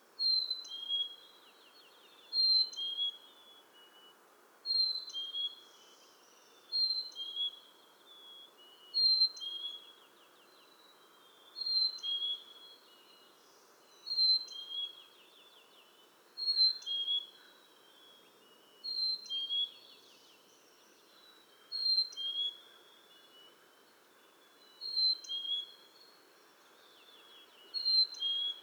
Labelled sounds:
Black-capped Chickadee (Poecile atricapillus)
- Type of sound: song